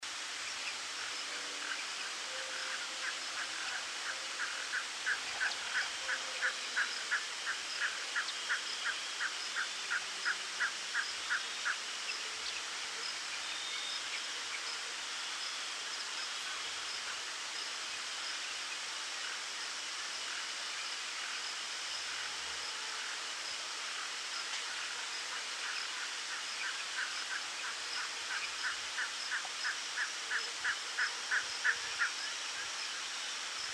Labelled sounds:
Giant Snipe (Gallinago undulata)
- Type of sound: flight call
- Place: Parque Estadual dos Pireneus, Pirenópolis, Goiás, Brazil
- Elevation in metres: 1300
- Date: 2006-08-27 18:30
- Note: DCB 546-10